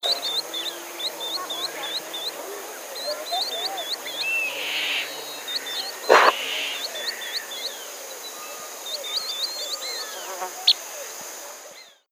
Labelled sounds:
Spotted Sandpiper (Actitis macularius)
- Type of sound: flight call
- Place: Reserva Natural Palmarí, Rio Javarí, AM, Brazil
- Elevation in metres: 80
- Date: 2018-09-23 17:00